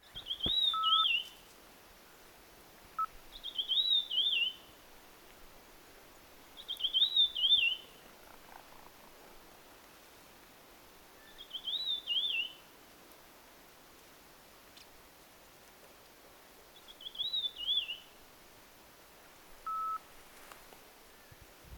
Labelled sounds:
Bar-throated Minla (Actinodura strigula)
- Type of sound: song
- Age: adult
- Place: Kanpetlet (near Nghka), Mindat, Chin State, Myanmar
- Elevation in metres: 2700
- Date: 2017-01-27 16:00